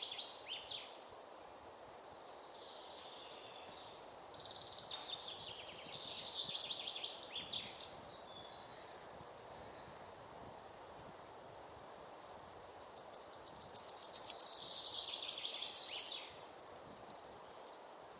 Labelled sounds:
Wood Warbler (Phylloscopus sibilatrix)